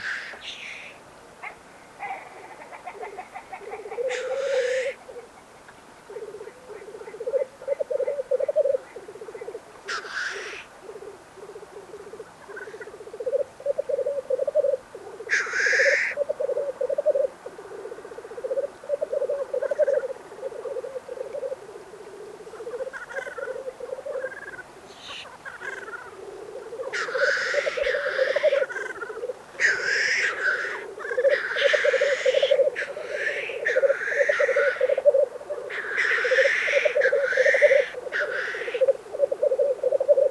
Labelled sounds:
Black Grouse (Lyrurus tetrix)